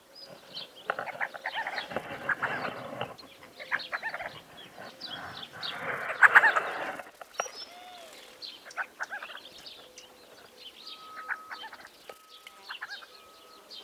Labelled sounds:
Crowned Sandgrouse (Pterocles coronatus)
- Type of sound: flight call
- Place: Har Hanegev Hadromi, Be'er Sheva, South District, Israel
- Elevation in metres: 400
- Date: 2016-04-15 09:14